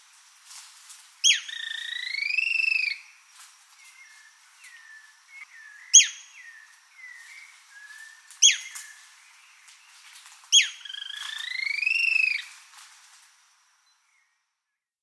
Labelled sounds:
Russet-winged Spadebill (Platyrinchus leucoryphus)
- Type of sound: song
- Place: Reserva Ecológica de Guapi Açu (REGUA), RJ, Brazil
- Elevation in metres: 600
- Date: 2015-10-13 09:30
- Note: same ind. as XC284999, low levels of humid Atlantic foothill forest